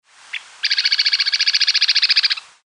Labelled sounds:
Checkered Woodpecker (Veniliornis mixtus)
- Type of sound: song
- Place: Rivadavia, Salta, Argentina
- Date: 2004-07-12